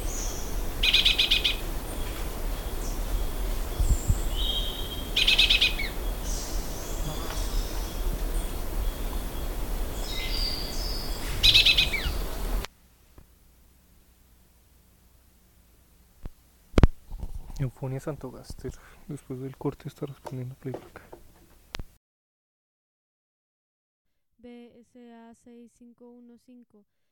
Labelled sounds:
Orange-bellied Euphonia (Euphonia xanthogaster)